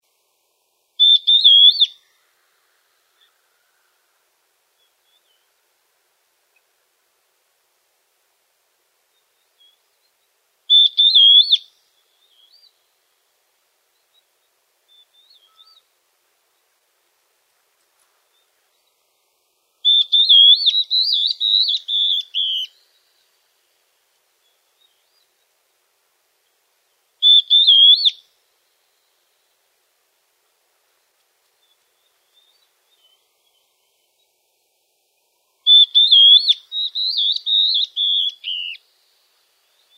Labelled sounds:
Stripe-backed Antbird (Myrmorchilus strigilatus)
- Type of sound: song
- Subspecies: strigilatus
- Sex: female, male
- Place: Tremedal, Bahia, Brazil
- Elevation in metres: 900
- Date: 2015-08-30 13:00